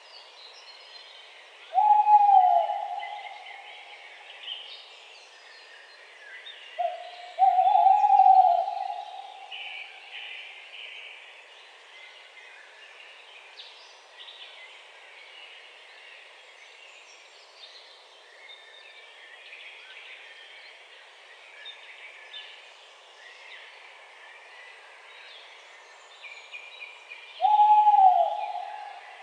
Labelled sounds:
Tawny Owl (Strix aluco)
- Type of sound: song